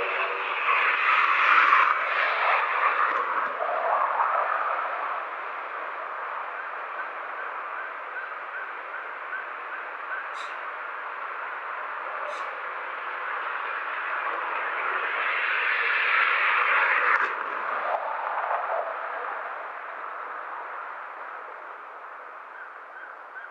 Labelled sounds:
Ferruginous Pygmy Owl (Glaucidium brasilianum)
- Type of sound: song